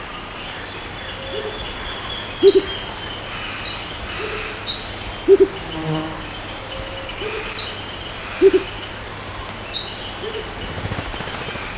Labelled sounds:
Amazonian Motmot (Momotus momota)
- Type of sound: call
- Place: Pantiacolla Lodge, Madre de Dios, Peru
- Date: 2001-10-09
- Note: Certainty: 99%. series four loud crisp calls. Habitat: Evergreen lowland forest, Terra firme forest. Ref: PC12B390